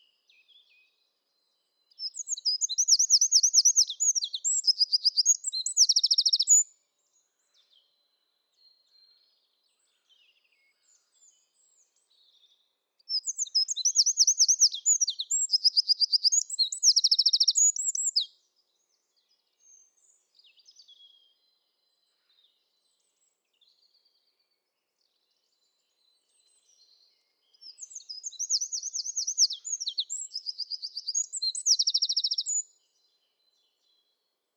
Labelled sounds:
Eurasian Wren (Troglodytes troglodytes)
- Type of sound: song